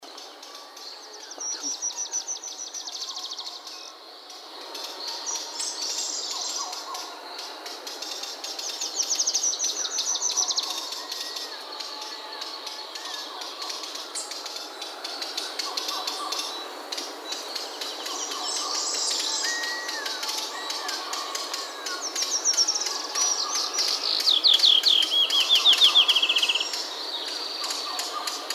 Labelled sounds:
Stripe-throated Jery (Neomixis striatigula)
- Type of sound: song
- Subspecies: sclateri
- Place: Mantadia trail, Mantadia NP, Toamasina Prov., Madagascar
- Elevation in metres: 980
- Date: 2008-11-30 07:45
- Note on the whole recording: Natural song. Note intermediate characteristics compared to the other two taxa of the species!